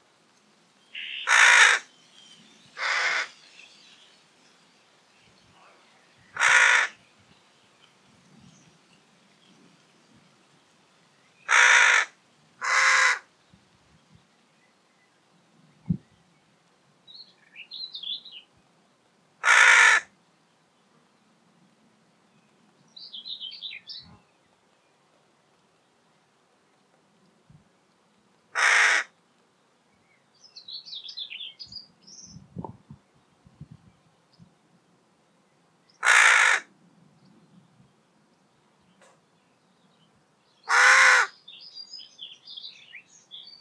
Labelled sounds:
Carrion Crow (Corvus corone)
- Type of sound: begging call